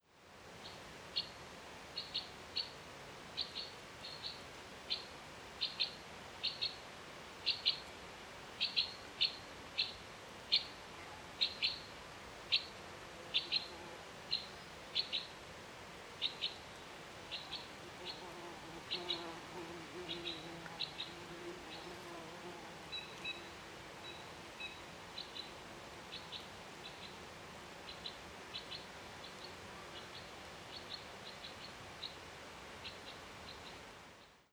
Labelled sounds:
Two-barred Crossbill (Loxia leucoptera)
- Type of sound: flight call, trumpet call
- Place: Överrödå, Umeå, Västerbottens län, Sweden
- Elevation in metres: 280
- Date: 2021-07-26 11:00